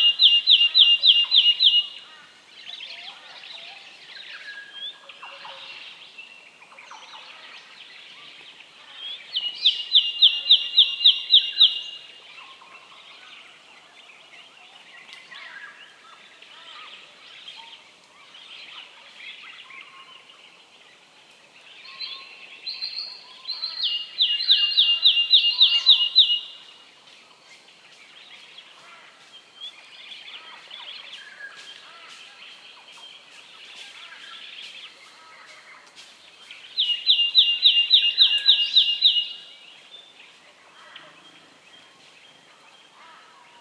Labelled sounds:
Leaden Flycatcher (Myiagra rubecula)
- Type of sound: song